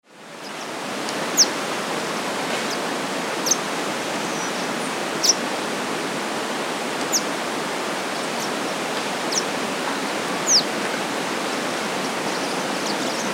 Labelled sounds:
Blue-and-white Swallow (Pygochelidon cyanoleuca)
- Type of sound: call, song
- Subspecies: cyanoleuca
- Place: Comunidad Napurak, Yacuambi, Zamora Chinchipe, Ecuador
- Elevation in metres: 950
- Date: 2014-06-24 10:00